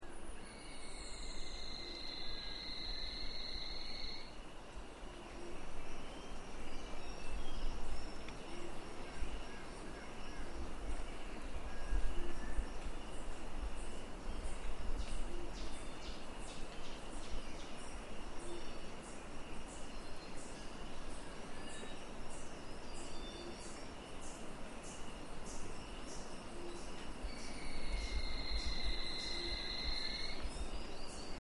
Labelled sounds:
Trilling Tapaculo (Scytalopus parvirostris)
- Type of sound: song
- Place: LSU Trail, Bosque de Proteccion Alto Mayo, San Martin, Peru
- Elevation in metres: 2100
- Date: 2011-05-18 06:28
- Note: relatively short trills from a somewhat distant bird